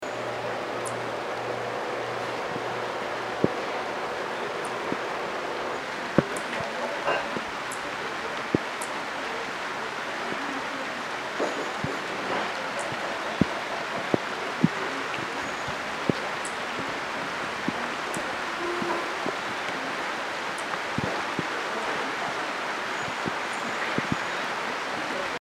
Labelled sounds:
Purple-crowned Fairy (Heliothryx barroti)
- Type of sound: flight call
- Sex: male
- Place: Wilson Botanical Garden, Las Cruces, Puntaneras, Costa Rica
- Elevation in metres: 1200
- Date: 2019-07-26 07:00